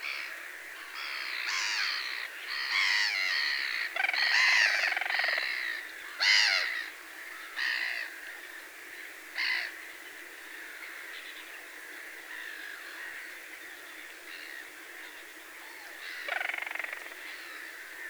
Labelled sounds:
Little Crake (Zapornia parva)
- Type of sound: song